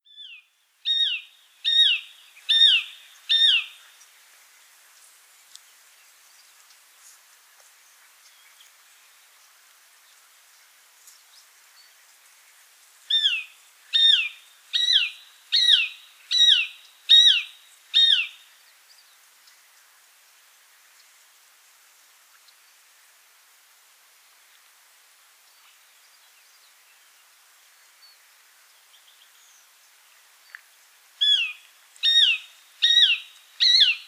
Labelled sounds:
Shikra (Accipiter badius)
- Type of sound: call
- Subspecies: cenchroides
- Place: Topar lakes, Almaty province, Kazakhstan
- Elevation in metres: 360
- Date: 2011-05-12 08:30